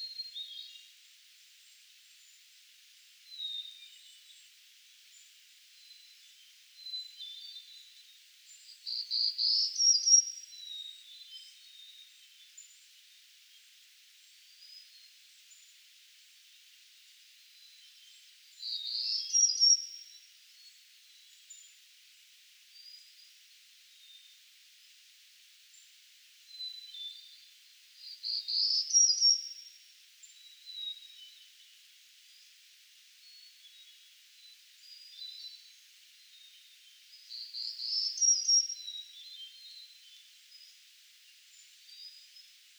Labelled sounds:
Townsend's Warbler (Setophaga townsendi)
- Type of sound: song